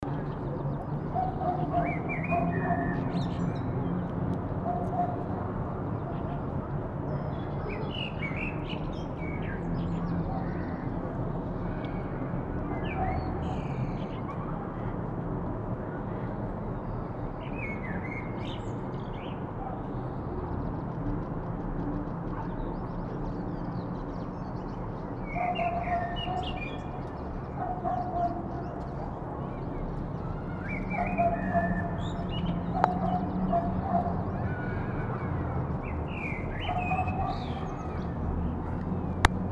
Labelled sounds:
Common Blackbird (Turdus merula)
- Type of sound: song
- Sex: male
- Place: L'vivs'ka city council (near L'viv), Lviv Oblast, Ukraine
- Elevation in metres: 320
- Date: 2021-05-06 20:00